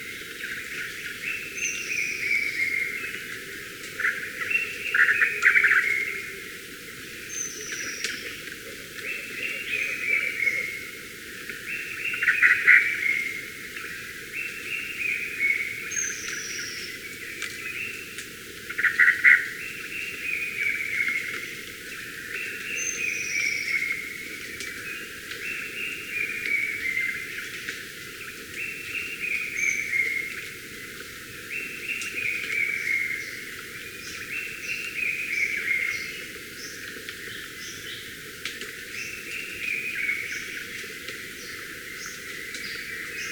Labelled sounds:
Barred Long-tailed Cuckoo (Cercococcyx montanus)
- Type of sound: song